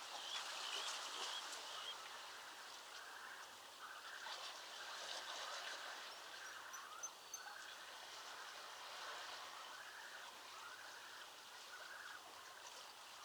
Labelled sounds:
Black Guillemot (Cepphus grylle)